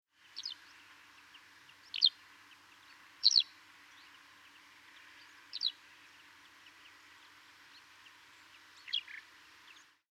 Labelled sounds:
Eurasian Skylark (Alauda arvensis)